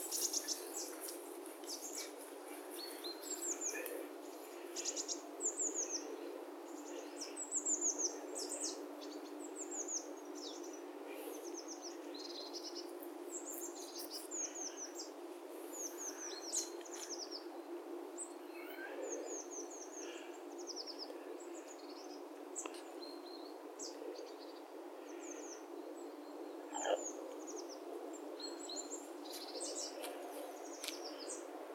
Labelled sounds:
Eurasian Blue Tit (Cyanistes caeruleus)
- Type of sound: call, song
- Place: Bobingen / Schwettinger -in Bayern, Germany
- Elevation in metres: 516
- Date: 2018-09-26